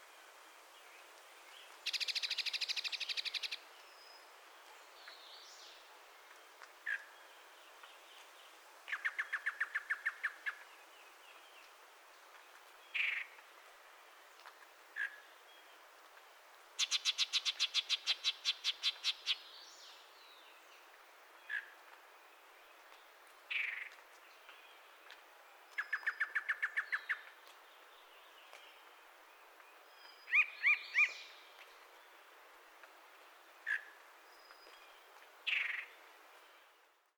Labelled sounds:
Yellow-breasted Chat (Icteria virens)
- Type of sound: song